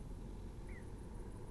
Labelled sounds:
Little Bittern (Ixobrychus minutus)
- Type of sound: nocturnal flight call
- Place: Besançon, Doubs, Bourgogne-Franche-Comté, France
- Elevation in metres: 300
- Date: 2021-08-27 23:00
- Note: Je pense à un blongios mais après un pseudo-butor la veille je préfère rester prudent